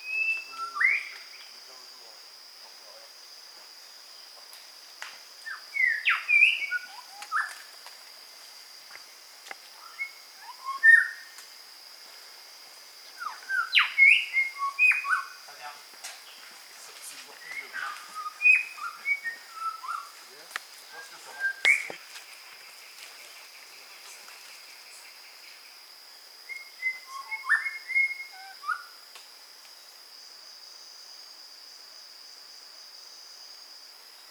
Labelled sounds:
Rusty Whistler (Pachycephala hyperythra)
- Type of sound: song